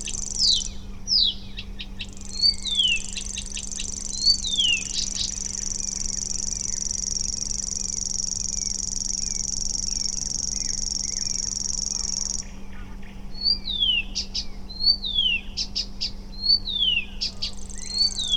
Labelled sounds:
Common Grasshopper Warbler (Locustella naevia)
- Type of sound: song